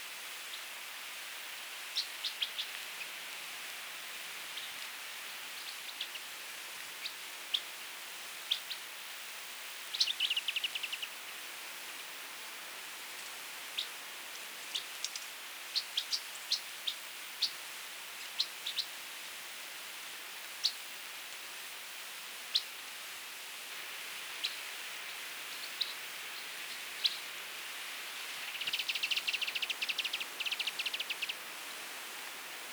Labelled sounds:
Rufous-banded Miner (Geositta rufipennis)